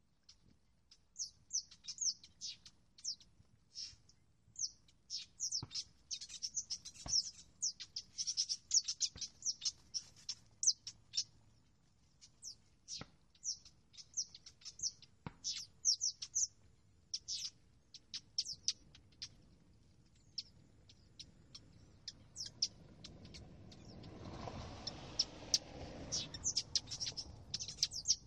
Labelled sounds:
Black-headed Weaver (Ploceus melanocephalus)